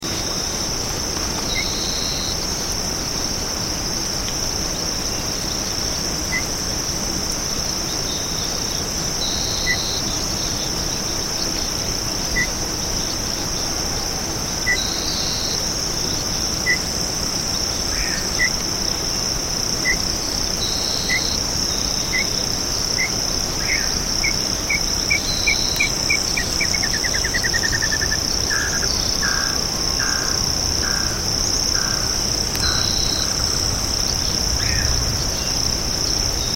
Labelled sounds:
Small-billed Tinamou (Crypturellus parvirostris)
- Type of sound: song
- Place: Paragominas, PA, Brazil, Bacia 274
- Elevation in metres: 274
- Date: 2011-05-28 06:00